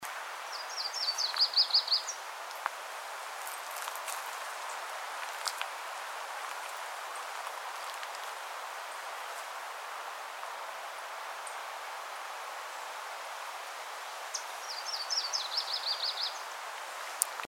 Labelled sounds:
Yellow-throated Warbler (Setophaga dominica)
- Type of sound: song
- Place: Oakland, Yalobusha County, Mississippi, United States
- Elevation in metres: 90
- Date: 2016-05-04 14:30